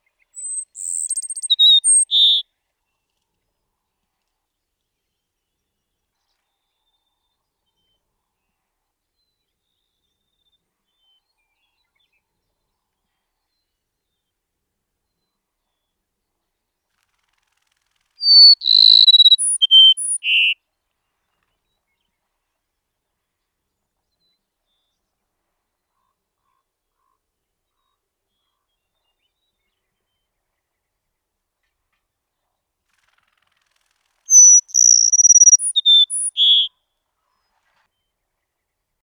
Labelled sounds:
Cassin's Sparrow (Peucaea cassinii)
- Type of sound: song